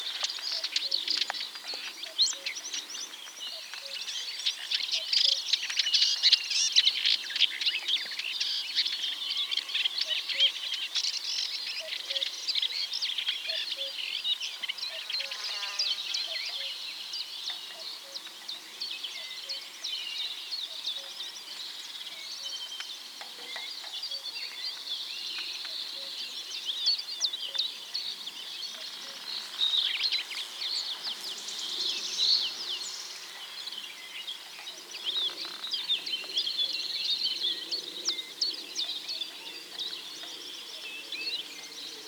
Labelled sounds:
Red-backed Shrike (Lanius collurio)
- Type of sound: call, imitation, song
- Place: Forêt Domaniale des Trois Pignons (near Arbonne-la-Forêt), Seine-et-Marne, Île-de-France, France
- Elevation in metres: 70
- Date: 2019-05-19 07:00